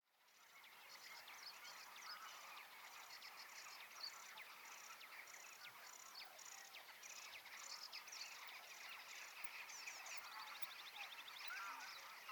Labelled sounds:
Western Jackdaw (Coloeus monedula)
- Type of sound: flight call
- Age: adult
- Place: Skåraviken, Nyköping Municipality, Södermanlands län, Sweden
- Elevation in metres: 20
- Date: 2022-06-07
- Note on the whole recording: bandada desplazándose al amanecer desde los lugares de descanso a los de alimentación. grabado en un bosquete en zona abierta cerca de una gran laguna